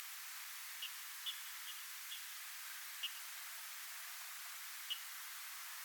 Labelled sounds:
Water Rail (Rallus aquaticus)
- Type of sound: nocturnal flight call
- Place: Bremerhaven, Bremen, Germany
- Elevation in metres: 10
- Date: 2020-04-09 23:00